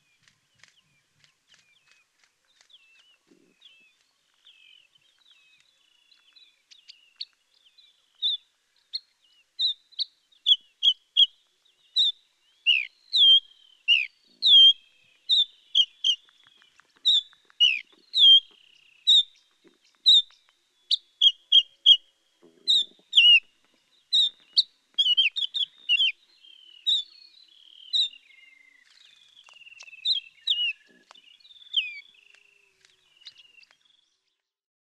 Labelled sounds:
Angolan Lark (Mirafra angolensis)
- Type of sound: song